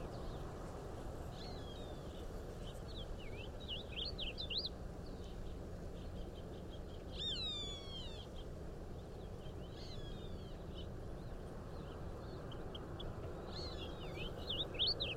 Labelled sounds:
Vermilion Flycatcher (Pyrocephalus obscurus)
- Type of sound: song